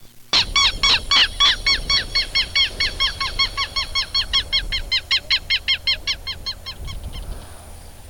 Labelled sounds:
Southern Lapwing (Vanellus chilensis)
- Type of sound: alarm call
- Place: Apure, Hato el Cedral, Venezuela
- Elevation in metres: 80
- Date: 1992-11-04